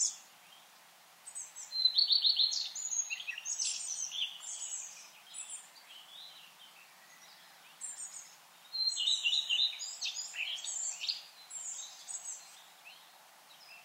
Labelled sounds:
Common Redstart (Phoenicurus phoenicurus)
- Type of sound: song